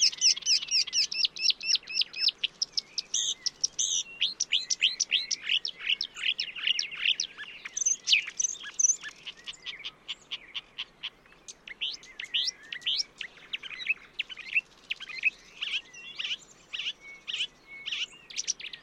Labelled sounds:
Marsh Warbler (Acrocephalus palustris)
- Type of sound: song